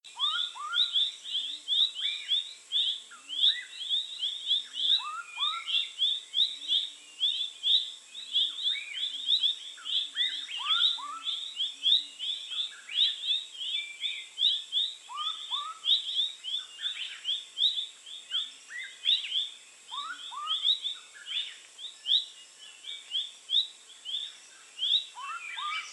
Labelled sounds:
Fülleborn's Boubou (Laniarius fuelleborni)
- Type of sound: song
- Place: Chervemba-area_unspecified_meters, Ndundulu Forest, Udzungwa Mts, Tanzania
- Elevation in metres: 2130
- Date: 1991-12-03 06:08